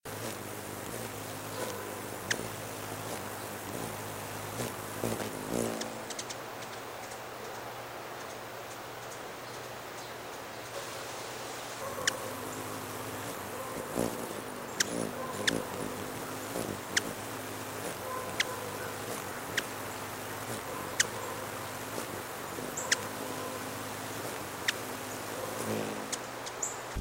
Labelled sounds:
Ruby-throated Hummingbird (Archilochus colubris)
- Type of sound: chip note and wing-beat - compare to black-chinned hummingbird
- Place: Skidaway Island, Chatham County, GA USA, United States
- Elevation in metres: 3
- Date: 2012-11-12 04:30
- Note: Recording boosted to -6.0dB. It was originally recorded on video and the audio was stripped out and converted. There is little to no competition at this lone feeder after mid-October. Behavior is not affected in any other way. One might suspect that this chip note is common at feeders. This was a young female. It was banded